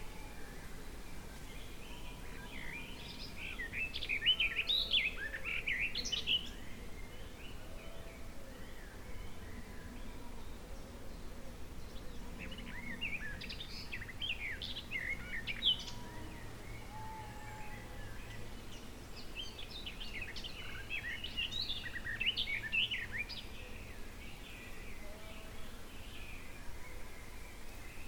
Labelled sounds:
Garden Warbler (Sylvia borin)
- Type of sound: song